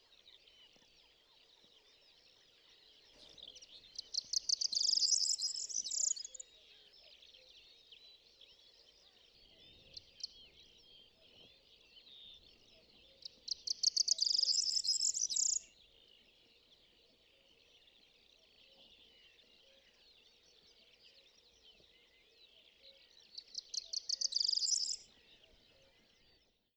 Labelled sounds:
Corn Bunting (Emberiza calandra)
- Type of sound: song